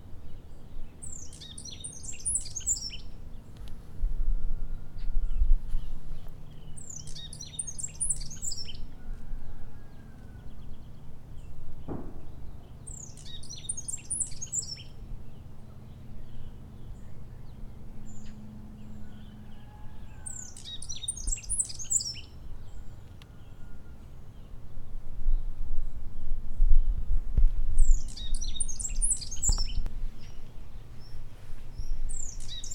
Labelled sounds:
Rufous-browed Wren (Troglodytes rufociliatus)
- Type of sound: song